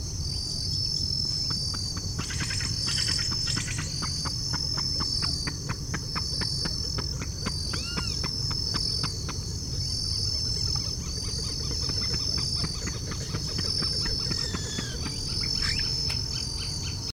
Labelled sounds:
Spotted Rail (Pardirallus maculatus)
- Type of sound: call